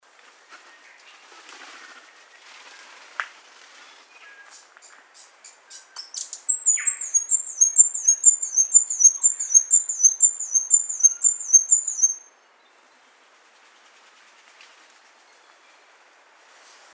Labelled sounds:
New Zealand Fantail (Rhipidura fuliginosa)
- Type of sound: song
- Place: Ulva Island, New Zealand
- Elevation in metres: 50
- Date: 2014-11-23 16:00
- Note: Natural song from a bird about 3m up in understory of native forest